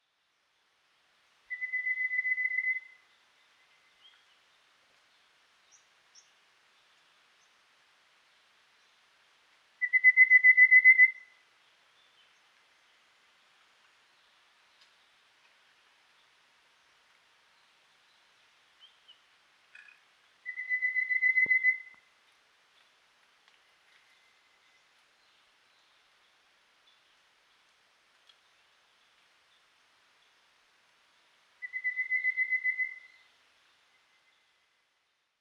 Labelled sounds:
Buff-chested Babbler (Cyanoderma ambiguum)
- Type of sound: song
- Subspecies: ambiguum
- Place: Phou Phanang (SE), Ban Ang, Vientiane Prefecture, Laos
- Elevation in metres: 340
- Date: 2024-02-25 07:30
- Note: Singing 4 times in this cut; only glimpsed as it moved through low vegetation on edge of trail